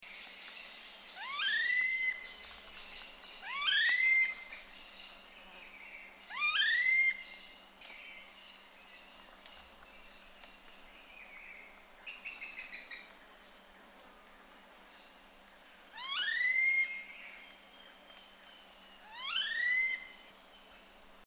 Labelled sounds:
Black-faced Cotinga (Conioptilon mcilhennyi)
- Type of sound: song
- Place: Parque estadual Chandless, State of Acre, Brazil
- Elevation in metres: 180
- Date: 2019-05-08 12:00